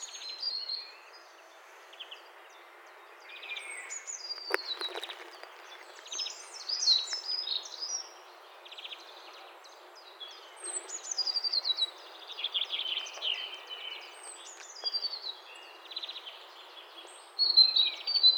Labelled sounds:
Song Thrush (Turdus philomelos)
- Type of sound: song